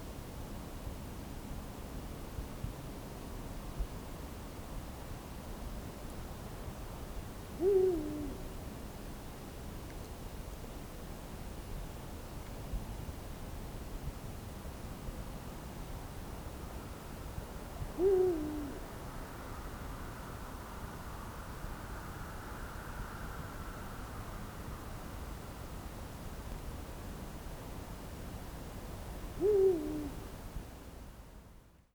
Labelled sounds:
Eurasian Eagle-Owl (Bubo bubo)
- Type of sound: song